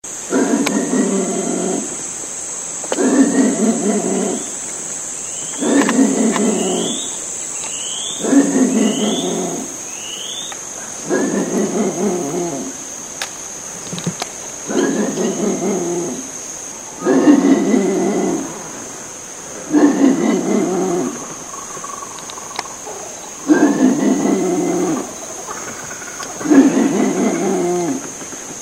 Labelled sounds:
Great-billed Heron (Ardea sumatrana)
- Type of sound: call
- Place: Daintree River, Queensland, Australia
- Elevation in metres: 20
- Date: 2014-12-29 08:00